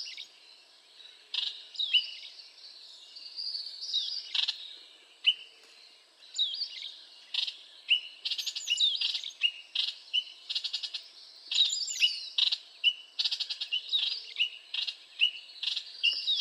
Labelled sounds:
Streak-backed Oriole (Icterus pustulatus)
- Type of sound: dawn song